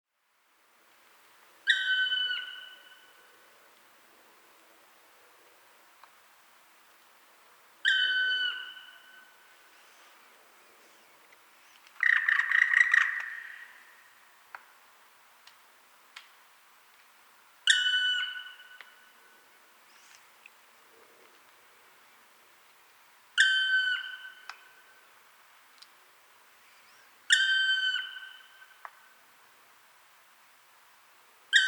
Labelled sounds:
Black Woodpecker (Dryocopus martius)
- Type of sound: call, flight call
- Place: Gmina Dzierzgowo (near Brzozowo-Łęg), mławski, mazowieckie, Poland
- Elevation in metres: 160
- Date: 2014-12-13 09:30
- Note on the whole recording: In 1:32 reaction (escape) to a flying Nothern Goshawk. Habitat: mixed forest